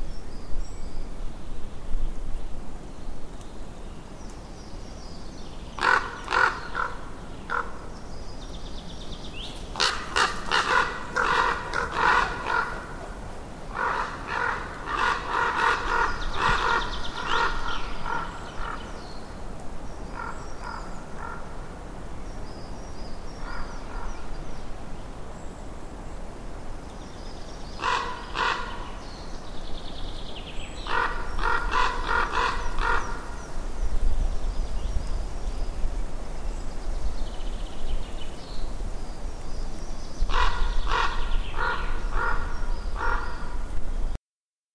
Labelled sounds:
Northern Raven (Corvus corax)
- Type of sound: call